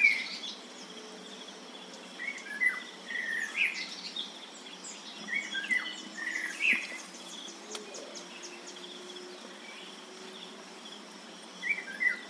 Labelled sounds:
White-browed Robin-Chat (Cossypha heuglini)
- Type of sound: song